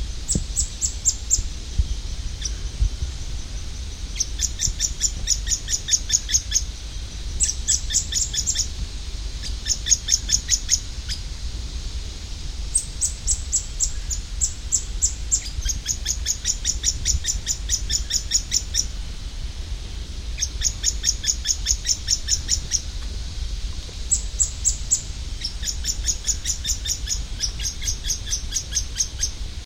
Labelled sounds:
Checker-throated Stipplethroat (Epinecrophylla fulviventris)
- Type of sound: call